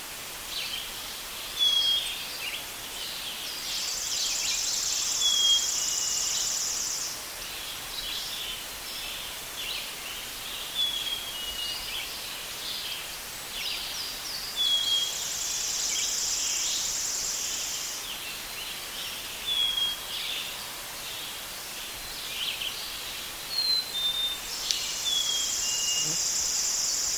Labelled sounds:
Black-capped Chickadee (Poecile atricapillus)
- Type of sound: call, song
- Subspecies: atricapillus
- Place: Sal J. Prezioso Mountain Lakes Park, North Salem, New York, United States
- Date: 2016-06-11 06:30
- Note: May be two males